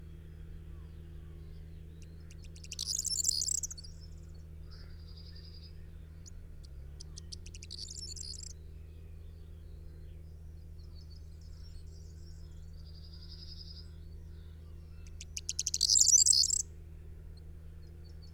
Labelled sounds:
Corn Bunting (Emberiza calandra)
- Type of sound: song
- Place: Ryedale District (near West Heslerton), North Yorkshire, England, United Kingdom
- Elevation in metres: 170
- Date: 2017-04-17 08:14